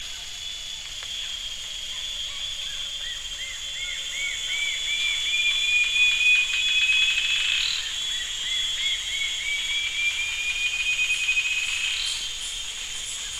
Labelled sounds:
Blue-necked Jacamar (Galbula cyanicollis)
- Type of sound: song
- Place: Rio Cristalino Jungle Lodge, Mato Grosso, Brazil
- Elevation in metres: 200
- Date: 2005-07-25 09:30
- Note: ID certainty 100%. (Archiv. tape 375 side A track 34 seq. A)